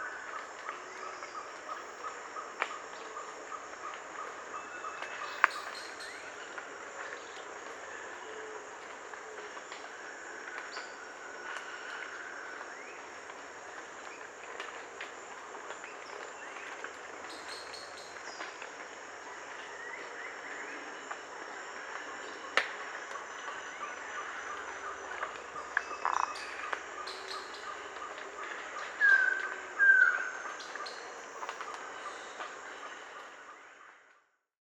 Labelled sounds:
Black-throated Trogon (Trogon rufus)